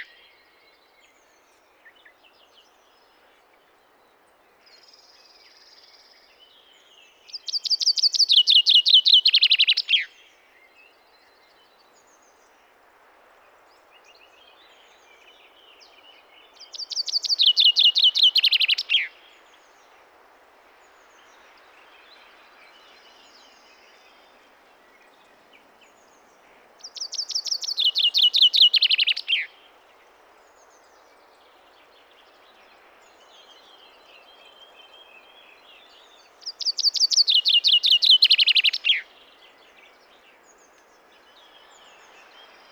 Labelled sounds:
Common Chaffinch (Fringilla coelebs)
- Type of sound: song